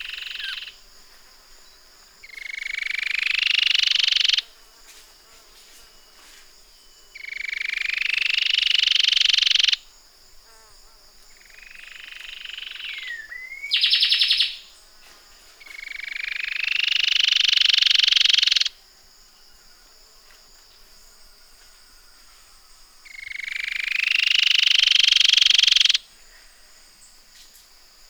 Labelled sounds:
Cherrie's Antwren (Myrmotherula cherriei)